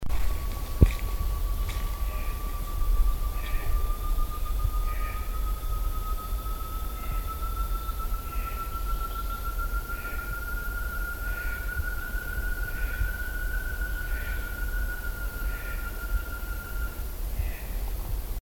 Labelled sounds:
Green-billed Toucan (Ramphastos dicolorus)
- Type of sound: song
- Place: Parque Nacional Itatiaia (Hotel Simon), Rio de Janeiro, Brazil
- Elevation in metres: 1080
- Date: 2004-02-19